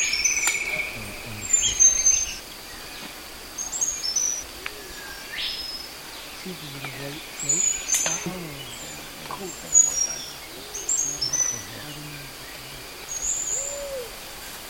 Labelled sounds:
Damar Flycatcher (Ficedula henrici)
- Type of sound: song